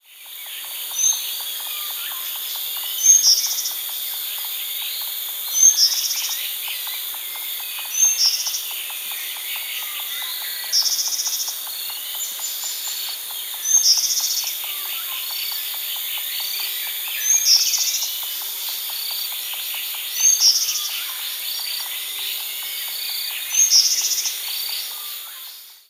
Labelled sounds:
Rufous-chested Flycatcher (Ficedula dumetoria)
- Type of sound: call
- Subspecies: muelleri
- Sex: male
- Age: adult
- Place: Jenut Muda, Taman Negara Pahang, Malaysia
- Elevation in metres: 80
- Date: 2023-08-29 10:00